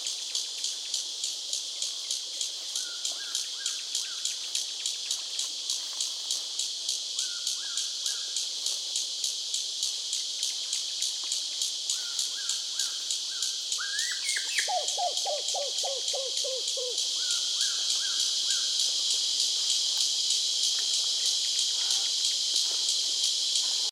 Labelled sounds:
Red-capped Coua (Coua ruficeps)
- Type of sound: song